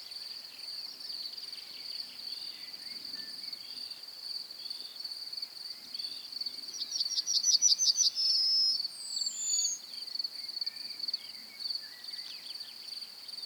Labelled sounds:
Yellowhammer (Emberiza citrinella)
- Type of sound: song